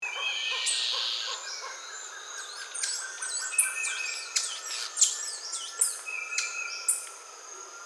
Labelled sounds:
Grey-headed Tanager (Eucometis penicillata)
- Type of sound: call
- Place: Pipeline Road, Colon, Panama
- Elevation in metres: 50
- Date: 2009-03-19 06:50